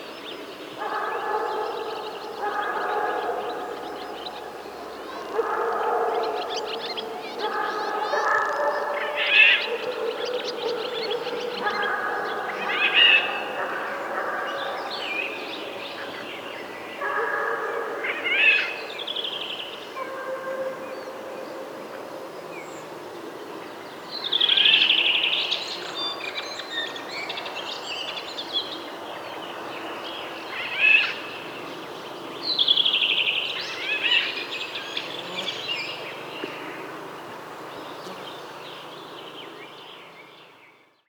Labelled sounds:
Eurasian Golden Oriole (Oriolus oriolus)
- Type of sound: song